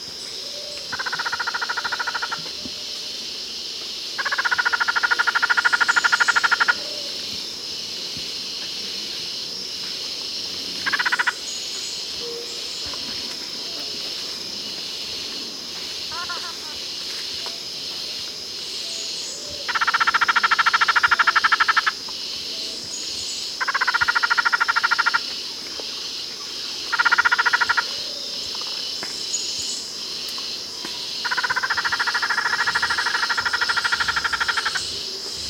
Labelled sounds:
Dusky Spinetail (Synallaxis moesta)
- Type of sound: song
- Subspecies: brunneicaudalis
- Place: Waqanki Lodge, Peru
- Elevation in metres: 1000
- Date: 2022-11-12 08:30